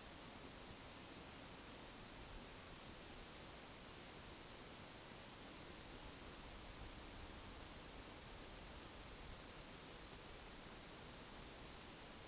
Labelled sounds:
Tawny Owl (Strix aluco)